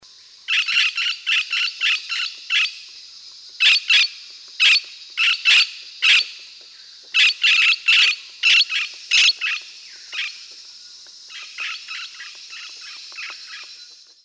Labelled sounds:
Dusky Parrot (Pionus fuscus)
- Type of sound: flight call
- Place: Borba, Amazonas, Brazil
- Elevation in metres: 30
- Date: 2004-08-14 07:28
- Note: Terra firme forest. Two birds